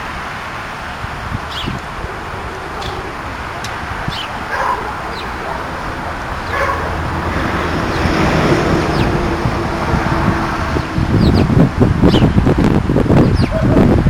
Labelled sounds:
House Sparrow (Passer domesticus)
- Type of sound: call